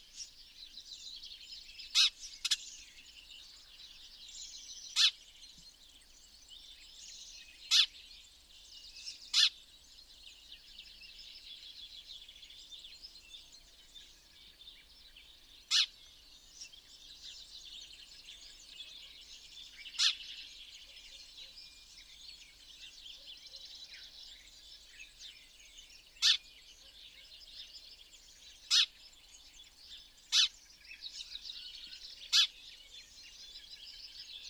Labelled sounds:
House Sparrow (Passer domesticus)
- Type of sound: call